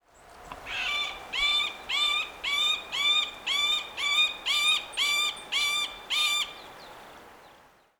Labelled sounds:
Middle Spotted Woodpecker (Dendrocoptes medius)
- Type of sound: song
- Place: Montirat, Tarn, Occitanie, France
- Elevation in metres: 300
- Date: 2017-02-25 16:35